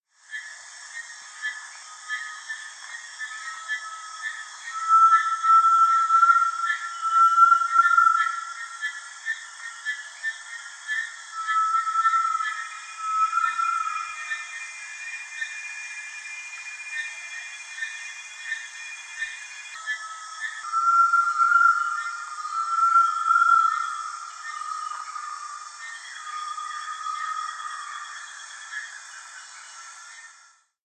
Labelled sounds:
Great Tinamou (Tinamus major)
- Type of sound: song
- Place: Pantiacolla Lodge, Madre de Dios, Peru
- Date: 2009-07-28 18:00
- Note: ID certainty 100%. (Archiv. tape 546 side A track 37 seq. A)